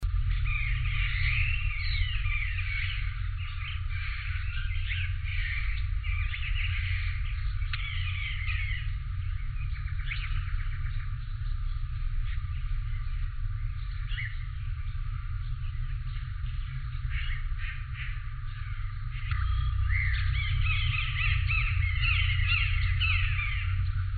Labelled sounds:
Cassin's Kingbird (Tyrannus vociferans)
- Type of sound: call
- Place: Mundo de las Columnas, Huichapan, Hidalgo, Mexico
- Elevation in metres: 2100
- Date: 2014-03-19 11:30